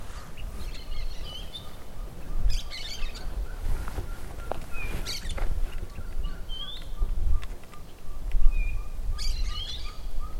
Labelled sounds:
Ferruginous Pygmy Owl (Glaucidium brasilianum)
- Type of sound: song
- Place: Aparta hotel el Oasis, Taganga, Santa Marta, Magdalena, Colombia
- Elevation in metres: 70
- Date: 2017-01-05 09:00
- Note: Third and final cut of the individual as XC389254. It is part of a longer cut that was edited due to noise at background by wind